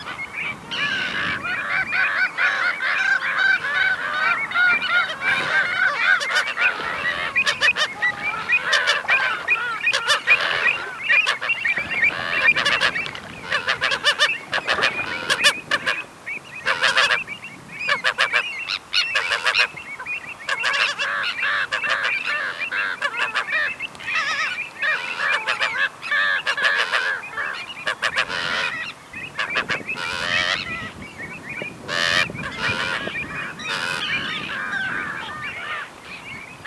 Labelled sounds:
Slender-billed Gull (Chroicocephalus genei)
- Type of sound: alarm call, call, flight call
- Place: Hyères, Var, Provence-Alpes-Côte d'Azur, France
- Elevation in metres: 0
- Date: 2017-06-23 09:00